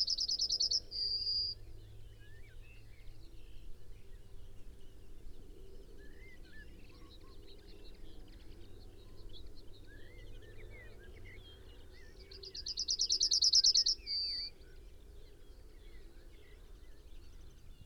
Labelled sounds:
Yellowhammer (Emberiza citrinella)
- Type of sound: song